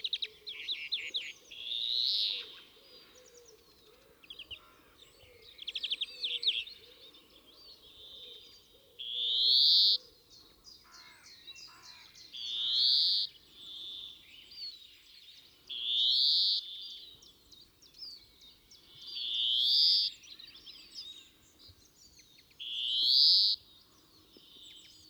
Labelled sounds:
European Greenfinch (Chloris chloris)
- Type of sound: song